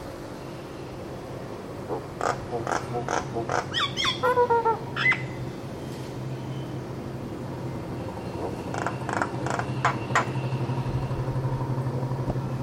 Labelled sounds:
Common Myna (Acridotheres tristis)
- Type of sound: song
- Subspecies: tristis
- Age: adult
- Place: Pune, Pune, Maharashtra, India
- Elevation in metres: 600
- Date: 2011-07-11 13:00